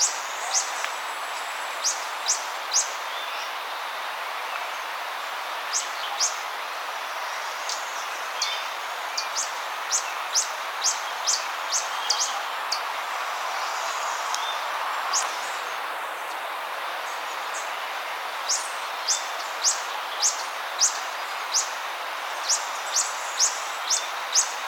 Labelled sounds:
Brown Violetear (Colibri delphinae)
- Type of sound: song